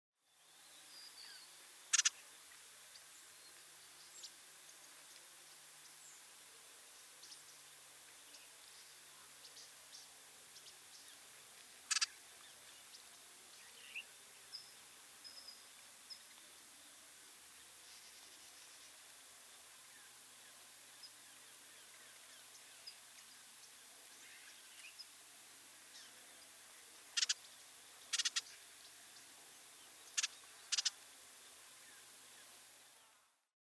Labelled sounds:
Ruby-crowned Kinglet (Corthylio calendula)
- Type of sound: call
- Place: Hollenbeck Canyon Trail, Jamul, San Diego County, California, United States
- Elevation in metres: 240
- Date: 2012-11-20 09:14